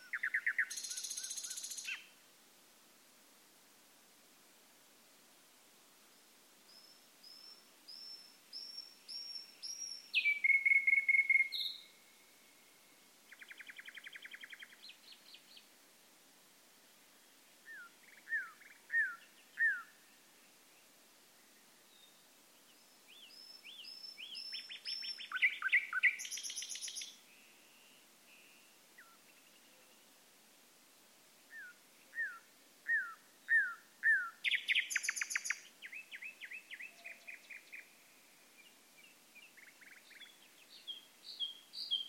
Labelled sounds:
Common Nightingale (Luscinia megarhynchos)
- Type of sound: song